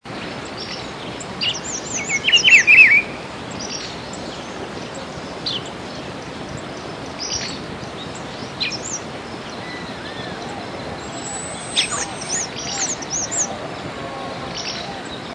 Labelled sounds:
Chestnut-vented Conebill (Conirostrum speciosum)
- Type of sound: call, song
- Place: Porteiras, ALtinho, Pernambuco, Brazil
- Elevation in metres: 460
- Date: 2005-12-26 08:00